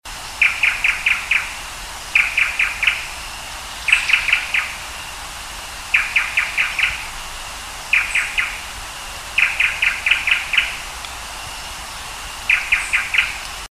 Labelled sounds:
Blue-backed Manakin (Chiroxiphia pareola)
- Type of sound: call
- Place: Ubajara, Ceara, Brazil
- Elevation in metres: 850
- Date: 2013-05-12 16:30
- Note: Voice type 2